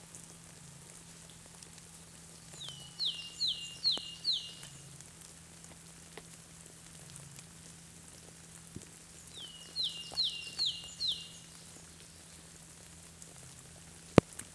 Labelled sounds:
Willow Tit (Poecile montanus)